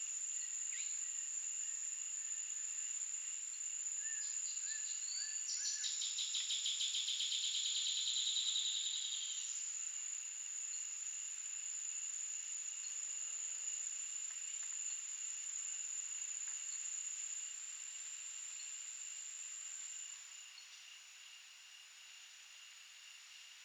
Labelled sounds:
Chestnut-rumped Woodcreeper (Xiphorhynchus pardalotus)
- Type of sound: call